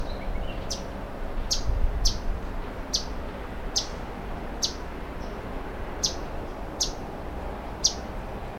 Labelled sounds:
American Yellow Warbler (Setophaga aestiva)
- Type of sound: call
- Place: Parque La Florida, Colombia
- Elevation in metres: 2600
- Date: 2016-01-30 08:30